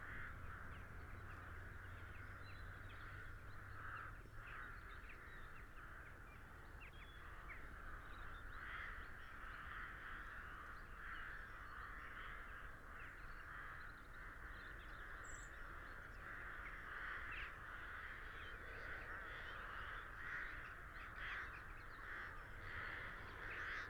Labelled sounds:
Rook (Corvus frugilegus)
- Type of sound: call, flight call
- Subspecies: frugilegus
- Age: adult
- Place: Ryedale District (near Helperthorpe), North Yorkshire, England, United Kingdom
- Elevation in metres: 80
- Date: 2020-01-20 08:10
- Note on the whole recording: Rook call ... parabolic ... not filtered ... background noise